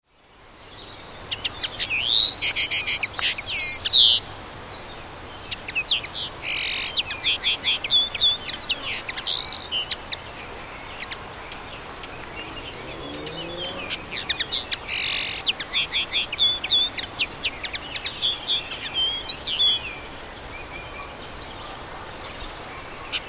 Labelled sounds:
Common Linnet (Linaria cannabina)
- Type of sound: song
- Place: Enseada de Espiñeiro, Arousa, Pontevedra, Galicia, Spain
- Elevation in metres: 0
- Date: 2021-04-18 12:30